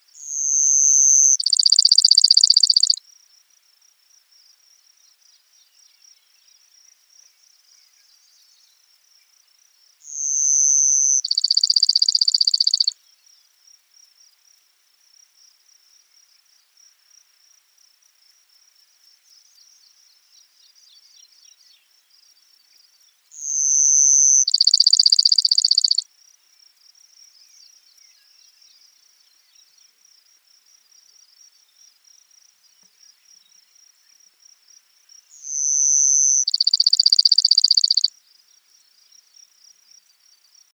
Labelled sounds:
Brewer's Sparrow (Spizella breweri)
- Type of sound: song